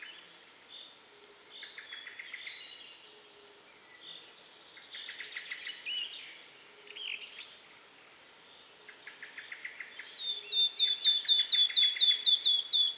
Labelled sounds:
Wood Warbler (Phylloscopus sibilatrix)
- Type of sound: song